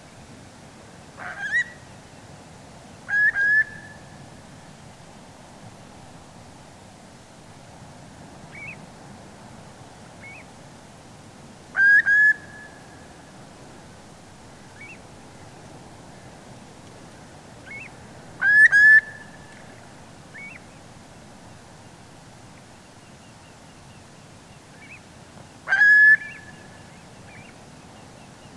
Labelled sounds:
Eurasian Curlew (Numenius arquata)
- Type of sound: nocturnal flight call